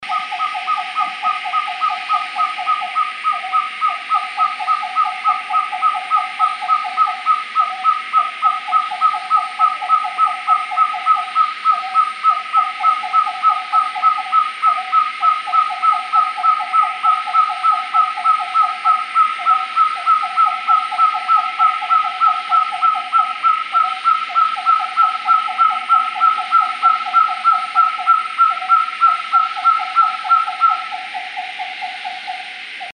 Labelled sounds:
Red-breasted Partridge (Arborophila hyperythra)
- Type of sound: song
- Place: Bakalalan to Mt Murud trail, Sarawak, Malaysia
- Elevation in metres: 1230
- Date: 2014-04-13 10:39
- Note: Same bird as XC207862, XC207863, XC207864